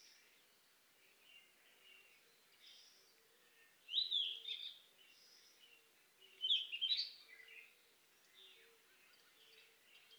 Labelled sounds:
Yellow-rumped Flycatcher (Ficedula zanthopygia)
- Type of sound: song